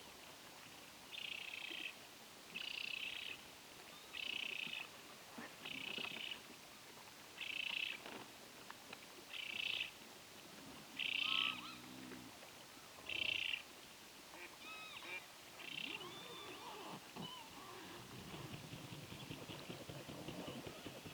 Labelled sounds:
Eurasian Spoonbill (Platalea leucorodia)
- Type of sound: nocturnal flight call
- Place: Durgun, Khovd, Mongolia
- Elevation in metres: 1200
- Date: 2022-09-05 06:00